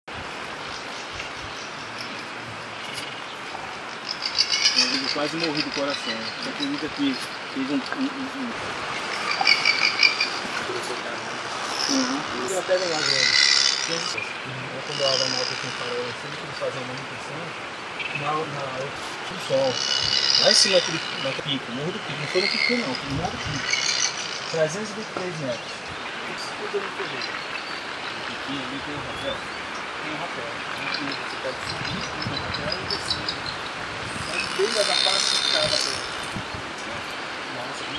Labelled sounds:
Red-footed Booby (Sula sula)
- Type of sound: song
- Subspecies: sula
- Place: Arquipelago de Fernando de Noronha, Pernambuco, Brazil
- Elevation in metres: 70
- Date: 2018-08-07 9:04